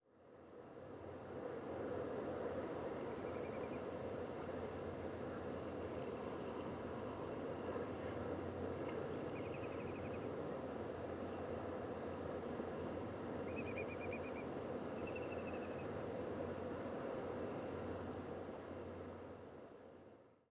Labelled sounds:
Eurasian Whimbrel (Numenius phaeopus)
- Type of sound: nocturnal flight call
- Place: Landsort, Nynäshamn Municipality, Stockholms län, Sweden
- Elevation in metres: 10
- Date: 2023-06-02 22:00